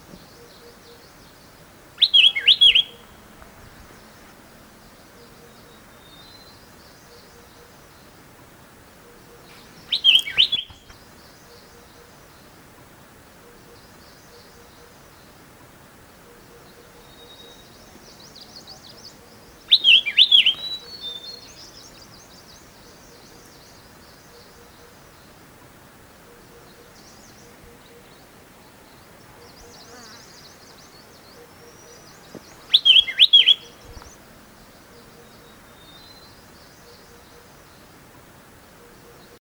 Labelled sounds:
Tawny-breasted Wren-Babbler (Spelaeornis longicaudatus)
- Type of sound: song